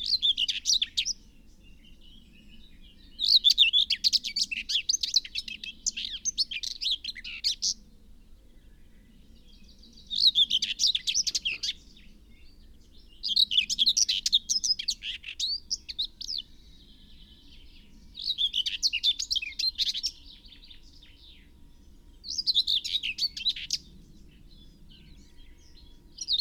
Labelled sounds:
Common Whitethroat (Curruca communis)
- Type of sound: song